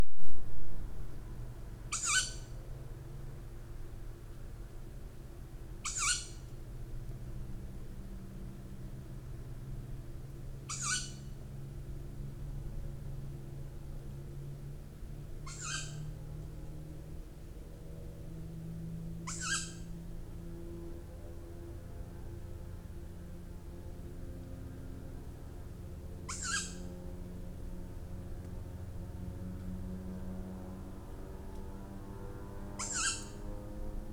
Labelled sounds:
Tawny Owl (Strix aluco)
- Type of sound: call
- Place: Ryedale District (near Helperthorpe), North Yorkshire, England, United Kingdom
- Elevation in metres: 80
- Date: 2012-07-24 22:57